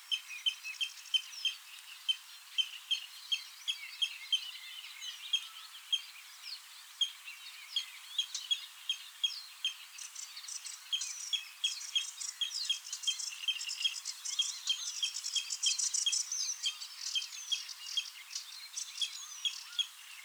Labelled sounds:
Water Rail (Rallus aquaticus)
- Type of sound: call
- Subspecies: aquaticus
- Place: Unteres Odertal (Nationalpark)--Heuzugwiesen, Germany
- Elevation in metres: 0
- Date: 2023-05-21 18:56